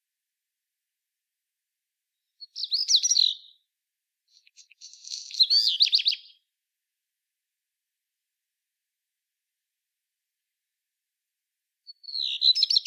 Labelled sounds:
Black Redstart (Phoenicurus ochruros)
- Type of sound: song